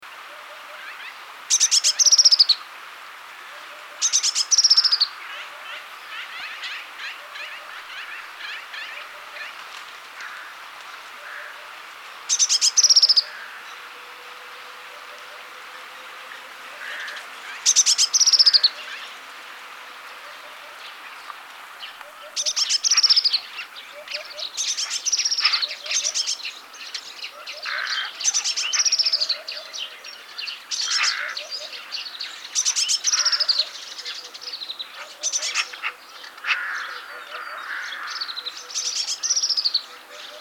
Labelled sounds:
Azure Tit (Cyanistes cyanus)
- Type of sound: call
- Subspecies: yenisseensis
- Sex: male
- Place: nr Mongolica Hotel, Songino Khairkhan, Ulaanbaatar, Mongolia
- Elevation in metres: 1200
- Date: 2017-05-24 06:12